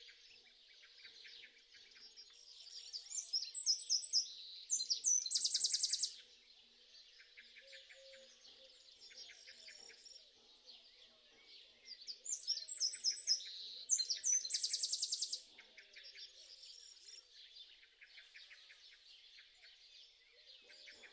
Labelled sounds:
Common Blackbird (Turdus merula)